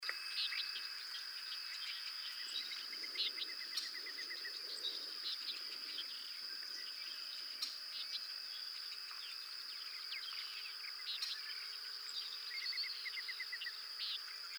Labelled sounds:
Common Nighthawk (Chordeiles minor)
- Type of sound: song
- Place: E of Sabine River Bridge, Cameron Par., LA, United States
- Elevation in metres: 1
- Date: 2011-05-05 19:50
- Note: The same bird as on XC77147. Observed for about 30 min on this day. During that time, the bird gave several 'boom' displays, and single and two-note songs; chased females (presumably Commons), and mostly remained too far away to see well. When it did fly by me, the light was poor (post-sunset twilight) to see much more than features that looked fine for Common. At best, a hybrid between Antillean and Common, at worst, a strange-voiced Common... but if the latter is true, there has been a rash of similar-voiced birds over the years along the Gulf Coast